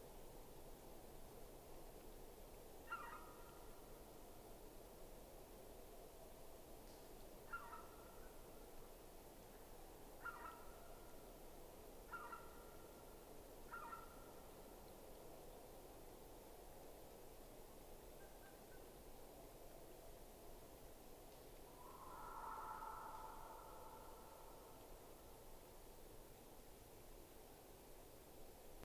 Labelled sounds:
Greater White-fronted Goose (Anser albifrons)
- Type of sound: nocturnal flight call